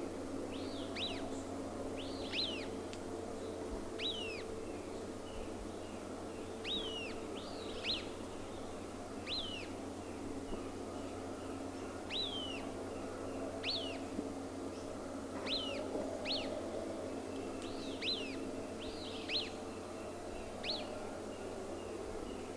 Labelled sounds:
Long-tailed Tyrant (Colonia colonus)